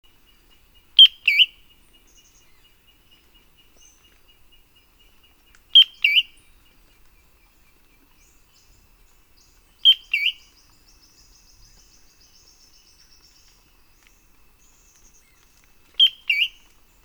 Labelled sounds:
Ferruginous Antbird (Drymophila ferruginea)
- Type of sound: song
- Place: Boa Nova, BA - wet forest, Brazil
- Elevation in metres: 700
- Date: 2002-07-23 06:43